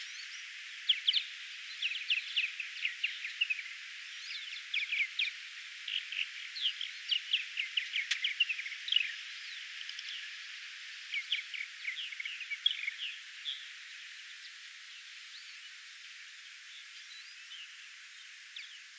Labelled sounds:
Purple Martin (Progne subis)
- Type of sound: song
- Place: Belgrade, Kennebec County, Maine, United States
- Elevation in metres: 90
- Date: 2016-05-28 02:00